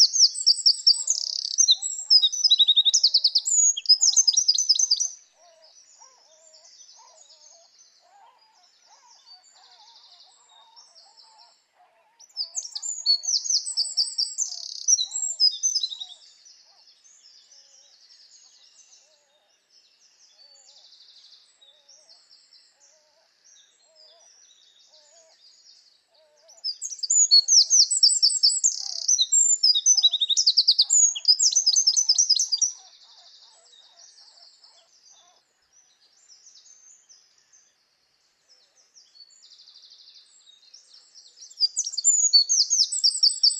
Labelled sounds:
Eurasian Wren (Troglodytes troglodytes)
- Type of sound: song